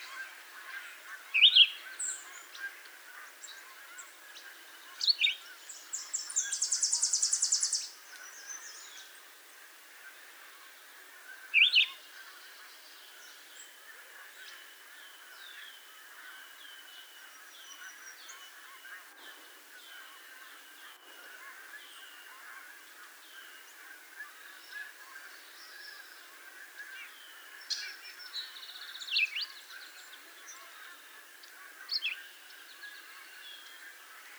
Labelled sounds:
Philadelphia Vireo (Vireo philadelphicus)